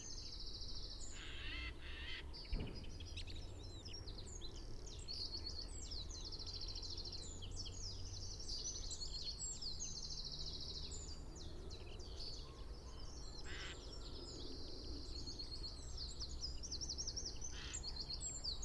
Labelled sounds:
Eurasian Jay (Garrulus glandarius)
- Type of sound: call